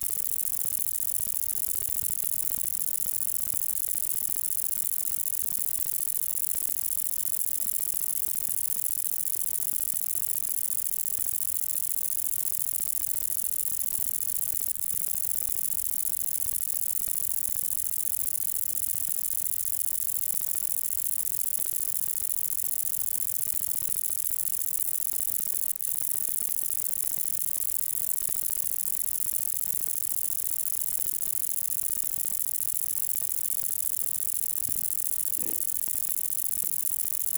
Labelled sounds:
Long-winged Conehead (Conocephalus fuscus)